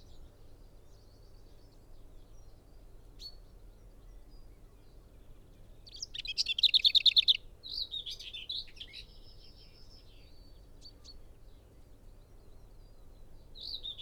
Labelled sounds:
Lesser Whitethroat (Curruca curruca)